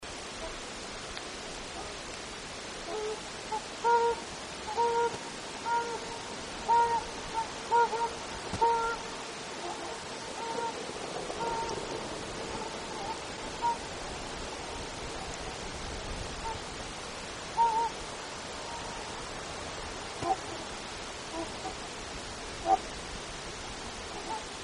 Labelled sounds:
Trumpeter Swan (Cygnus buccinator)
- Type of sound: flight call
- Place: Upper Yentna Glacier, Alaska, United States
- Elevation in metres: 1600
- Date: 2012-05-27 11:13